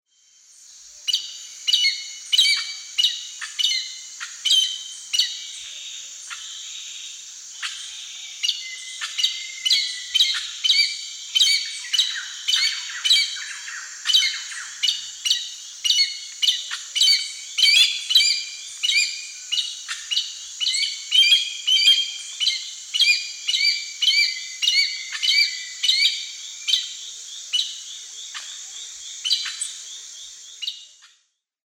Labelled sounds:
Many-banded Aracari (Pteroglossus pluricinctus)
- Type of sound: call
- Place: Sucumbíos: 'La Selva Jungle Lodge', n bank Río Napo, Ecuador
- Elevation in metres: 220